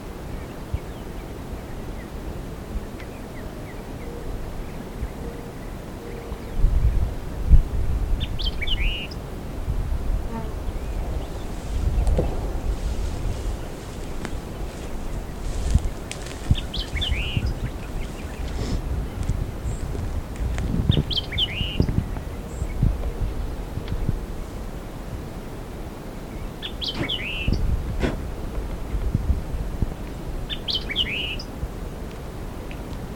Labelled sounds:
White-eyed Vireo (Vireo griseus)
- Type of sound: song